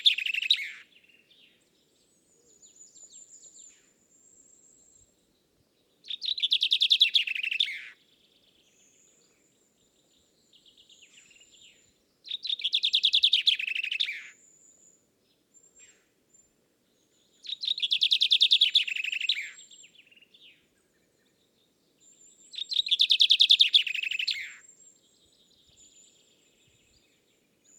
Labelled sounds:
Common Chaffinch (Fringilla coelebs)
- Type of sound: song